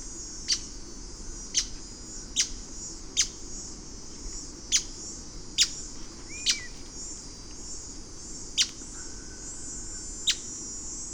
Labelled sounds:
Buff-browed Foliage-gleaner (Syndactyla rufosuperciliata)
- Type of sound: call